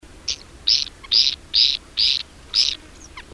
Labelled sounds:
Whiskered Tern (Chlidonias hybrida)
- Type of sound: call
- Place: am India saldi pond amreli gujarat India
- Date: 2012-09-07 10:00